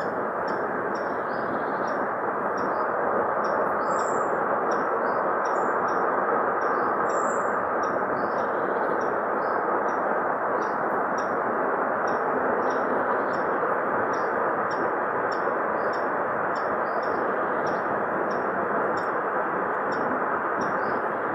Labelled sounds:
Grey-headed Woodpecker (Picus canus)